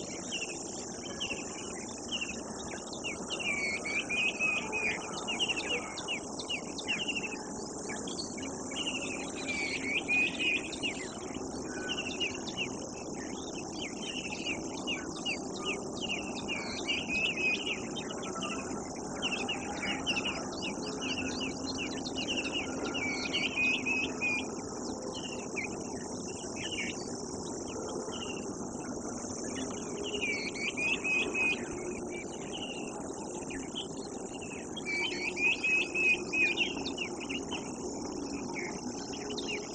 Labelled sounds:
Common Woodshrike (Tephrodornis pondicerianus)
- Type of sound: call